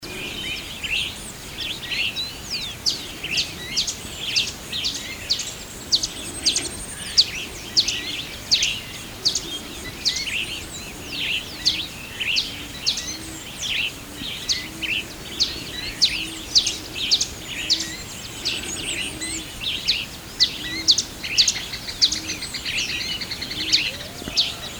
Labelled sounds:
Chilean Elaenia (Elaenia chilensis)
- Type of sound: dawn song
- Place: Chuquisaca: Virquipampa Campamento, 14.2 km SE Padilla, Bolivia
- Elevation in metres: 2630
- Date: 2023-01-16 05:42